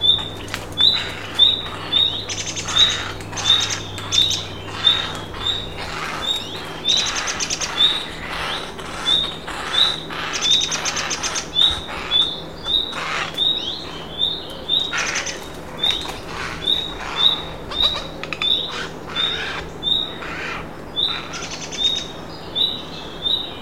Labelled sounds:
Eurasian Jay (Garrulus glandarius)
- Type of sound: call